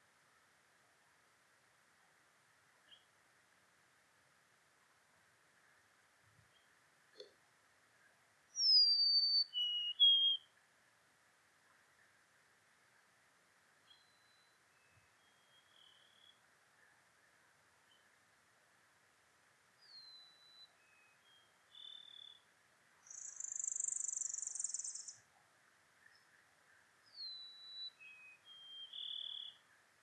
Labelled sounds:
Golden-crowned Sparrow (Zonotrichia atricapilla)
- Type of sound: song